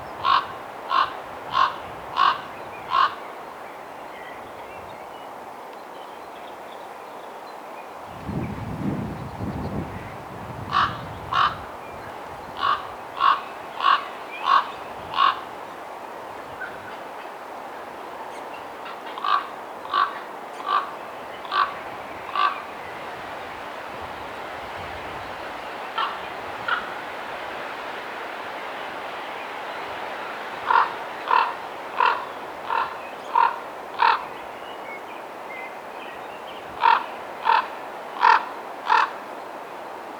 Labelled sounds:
Northern Raven (Corvus corax)
- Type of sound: call